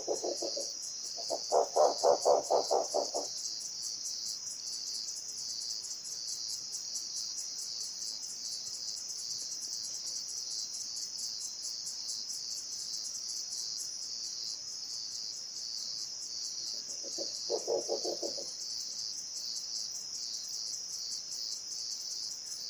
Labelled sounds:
Rusty-barred Owl (Strix hylophila)
- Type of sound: song